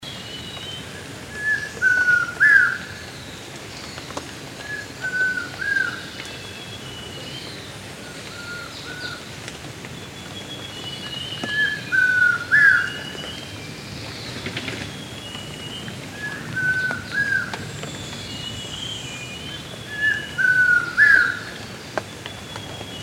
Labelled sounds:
Chestnut-crowned Antpitta (Grallaria ruficapilla)
- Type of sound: song
- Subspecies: connectens
- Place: Loja: Celica mts: E Alamor: Tierra Colorada, Ecuador
- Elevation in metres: 1650
- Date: 1991-02-09